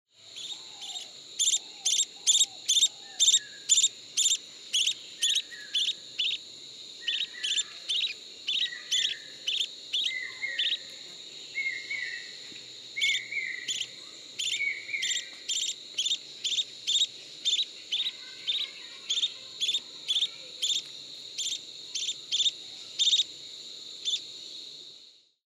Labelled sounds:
White-rumped Munia (Lonchura striata)
- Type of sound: call
- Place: Kitulgala tea plantations, Sri Lanka
- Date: 2016-03-22 9:30